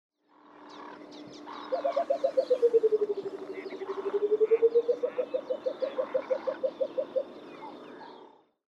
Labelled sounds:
Burchell's Coucal (Centropus burchellii)
- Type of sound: song
- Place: Bontebok National Park, Swellendam, Western Cape, South Africa
- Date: 2017-09-29 08:00